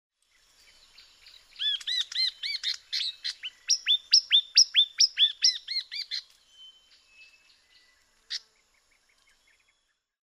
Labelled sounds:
Red-faced Cisticola (Cisticola erythrops)
- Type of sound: song
- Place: Kibale National Park, Western Region, Uganda
- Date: 2022-06-20 11:00